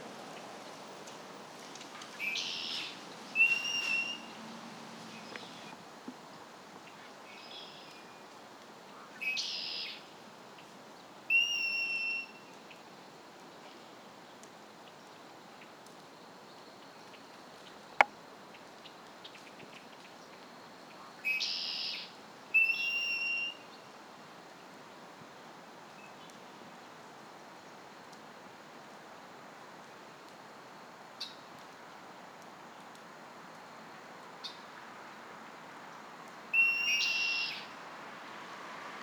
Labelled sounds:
Red-winged Blackbird (Agelaius phoeniceus)
- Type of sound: call